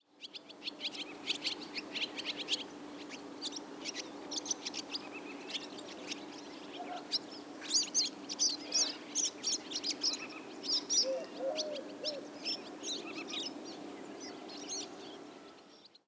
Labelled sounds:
Barn Swallow (Hirundo rustica)
- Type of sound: flight call
- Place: Gmina Krzemieniewo (near Bojanice), leszczyński, Wielkopolskie, Poland
- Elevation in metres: 100
- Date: 2021-08-10 06:10
- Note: Countryside. ME 66, Tascam DR-100 MK III